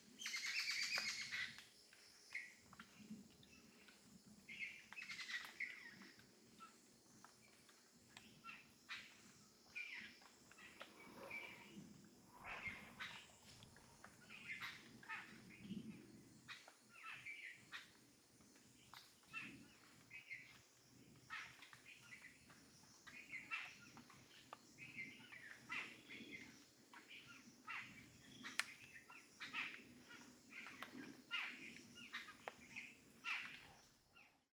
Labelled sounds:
Jungle Babbler (Argya striata)